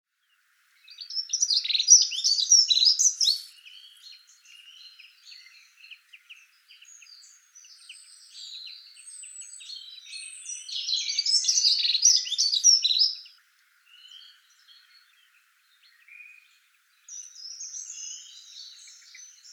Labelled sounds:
Dunnock (Prunella modularis)
- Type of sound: song
- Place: Clingendael Sterrebos e.o, Wassenaar, ZH, Netherlands
- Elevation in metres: 0
- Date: 2015-03-14 06:40